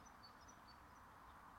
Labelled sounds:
Great Tit (Parus major)
- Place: Alacantí (near San Vicente del Raspeig), Alicante, Comunidad Valenciana, Spain
- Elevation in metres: 90
- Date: 2021-01-19 17:30